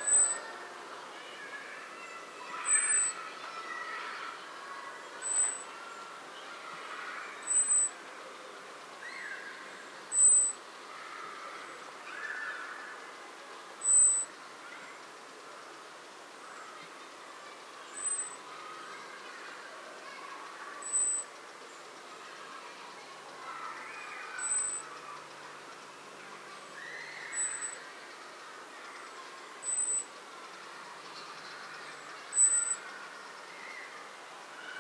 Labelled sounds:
Common Blackbird (Turdus merula)
- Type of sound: alarm call